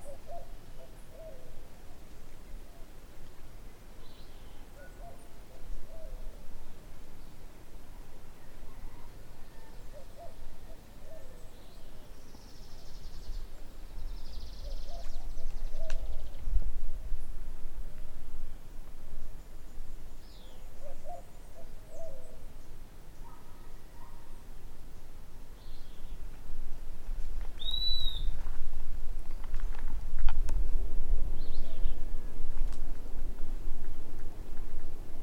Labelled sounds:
Puerto Rican Flycatcher (Myiarchus antillarum)
- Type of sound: call